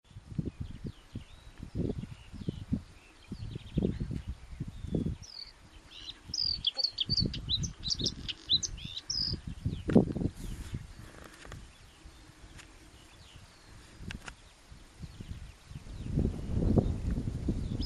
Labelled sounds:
Bluethroat (Luscinia svecica)
- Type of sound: song
- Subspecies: volgae
- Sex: male
- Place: Toky, Pidvolochys'kyi district, Ternopil's'ka oblast, Ukraine
- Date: 2017-04-17 11:09